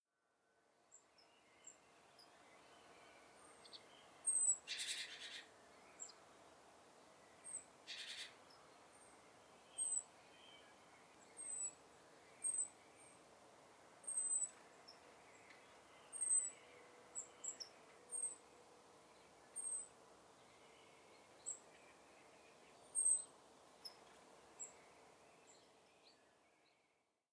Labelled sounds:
Great Tit (Parus major)
- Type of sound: alarm call
- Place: Arnhem, Arnhem, Gelderland, Netherlands
- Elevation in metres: 10
- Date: 2017-03-13 06:47